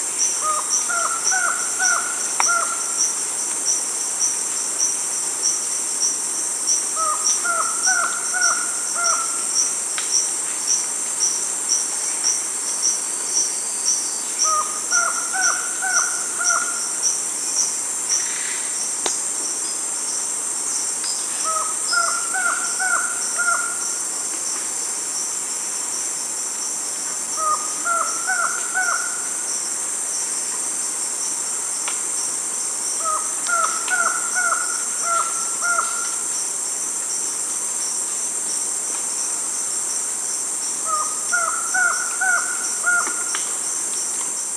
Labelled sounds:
Buckley's Forest Falcon (Micrastur buckleyi)
- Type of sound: song